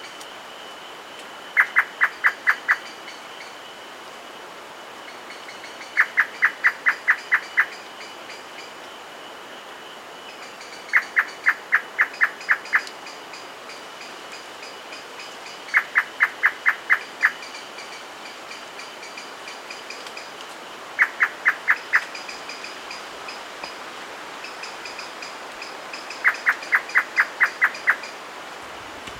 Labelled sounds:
Northern Slaty Antshrike (Thamnophilus punctatus)
- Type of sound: call